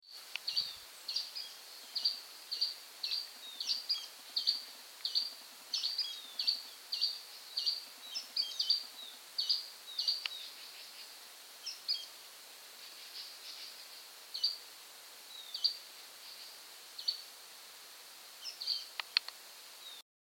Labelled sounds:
Sooty-fronted Spinetail (Synallaxis frontalis)
- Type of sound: song
- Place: Belo Oriente, Minas Gerais, Brazil
- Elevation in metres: 260
- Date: 2014-03-28 11:00